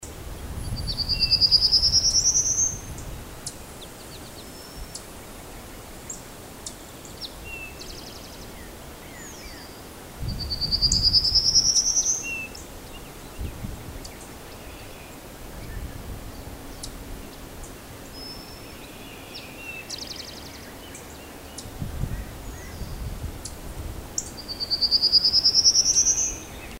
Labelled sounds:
Prairie Warbler (Setophaga discolor)
- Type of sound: song
- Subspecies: discolor
- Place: Seven Islands Wildlife Refuge, Knoxville, Tennessee, United States
- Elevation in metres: 150
- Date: 2011-05-01